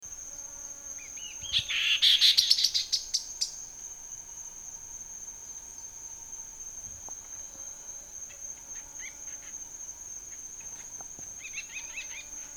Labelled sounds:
Chestnut-capped Babbler (Timalia pileata)
- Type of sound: call
- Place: Andong Bor Community Forest, Oddar Meanchey Province, Cambodia
- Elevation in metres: 60
- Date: 2010-11-08 07:35